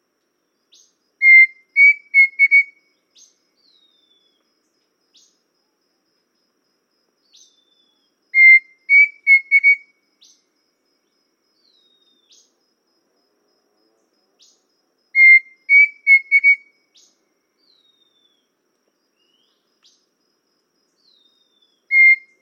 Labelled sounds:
Pavonine Cuckoo (Dromococcyx pavoninus)
- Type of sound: song